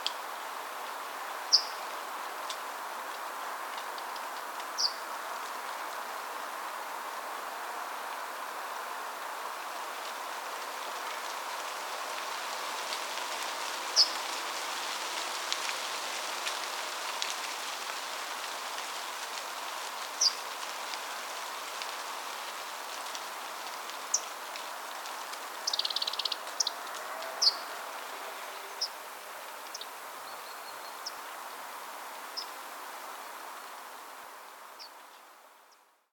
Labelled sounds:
Yellowhammer (Emberiza citrinella)
- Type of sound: call